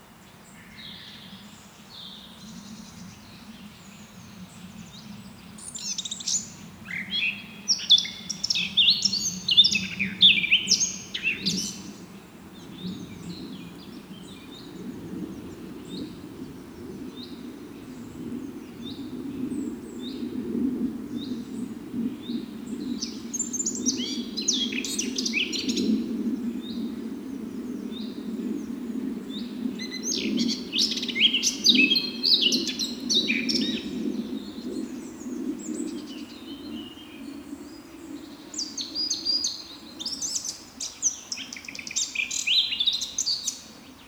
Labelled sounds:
Eurasian Blackcap (Sylvia atricapilla)
- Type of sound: song